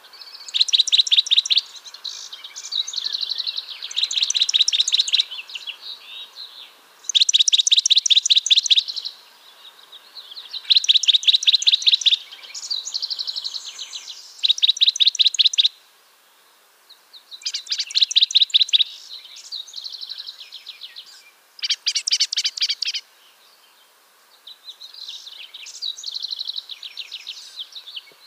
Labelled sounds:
Oak Titmouse (Baeolophus inornatus)